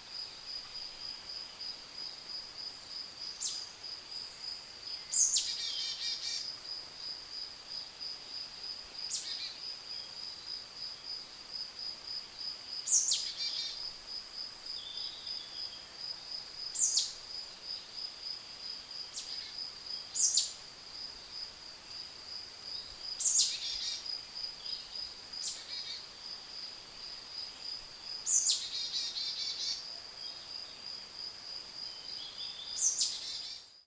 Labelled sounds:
Marsh Tit (Poecile palustris)
- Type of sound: call